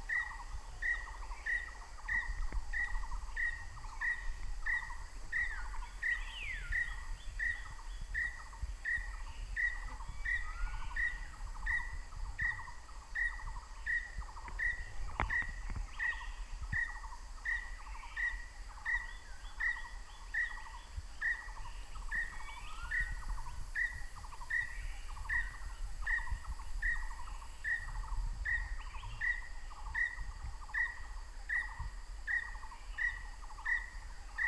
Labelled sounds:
Blue-eared Barbet (Psilopogon duvaucelii)
- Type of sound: call